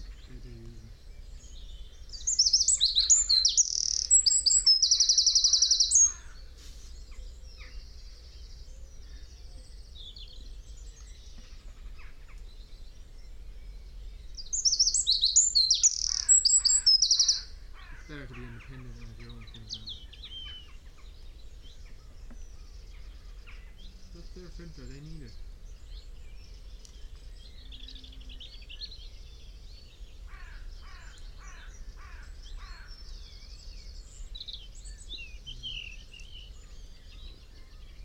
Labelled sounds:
Western Jackdaw (Coloeus monedula)
- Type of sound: song